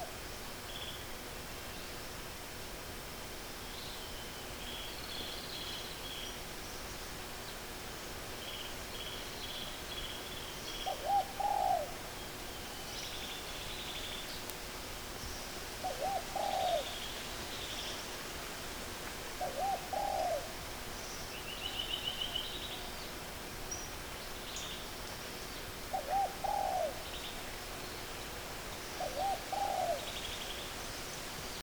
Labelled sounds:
Spotted Dove (Spilopelia chinensis)
- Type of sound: song